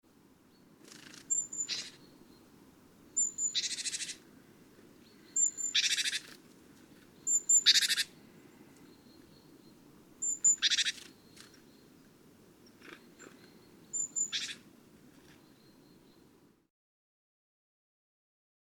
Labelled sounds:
Great Tit (Parus major)
- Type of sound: song
- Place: Ayrues, Gedre, Hautes Pyrénées, France
- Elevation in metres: 1150
- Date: 2010-05-28